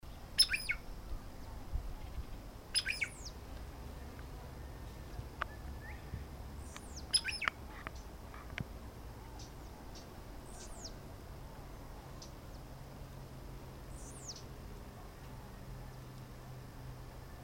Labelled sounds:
Groove-billed Ani (Crotophaga sulcirostris)
- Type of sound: call
- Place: Francisco Morazán, Honduras
- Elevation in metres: 1100
- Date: 2015-11-01 10:00